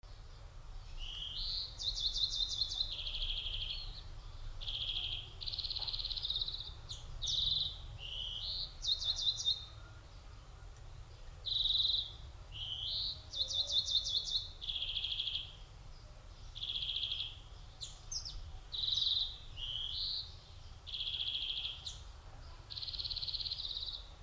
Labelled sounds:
European Greenfinch (Chloris chloris)
- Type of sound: song
- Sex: male
- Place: Córdoba, Córdoba, Andalucía, Spain
- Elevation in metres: 110
- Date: 2018-04-28
- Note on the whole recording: Grabado en la azotea de mi bloque de pisos. Vivo cerca de una zona ajardinada y a menudo diversas aves utilizan la azotea como cantadero. El patio hace caja de resonancia ayudándome a realizar buenas grabaciones